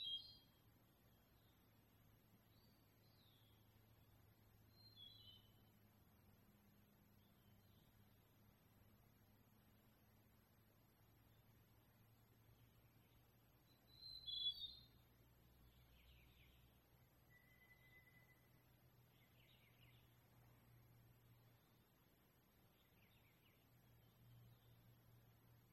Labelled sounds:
White-tailed Robin (Myiomela leucura)
- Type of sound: song